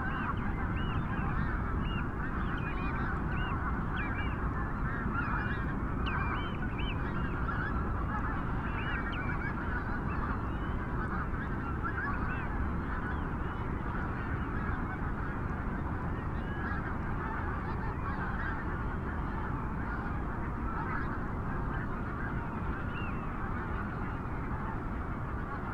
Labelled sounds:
Pink-footed Goose (Anser brachyrhynchus)